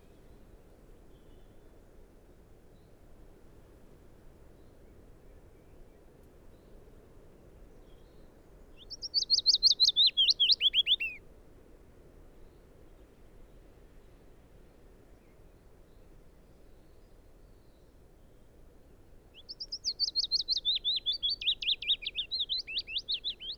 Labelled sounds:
Willow Warbler (Phylloscopus trochilus)
- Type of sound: song